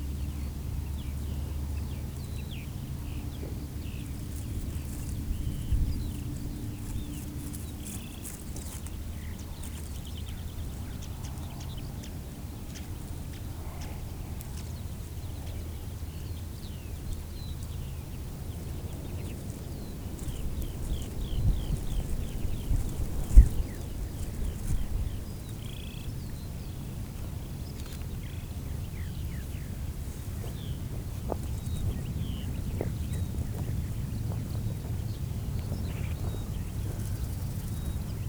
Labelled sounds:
Eurasian Skylark (Alauda arvensis)
- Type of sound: song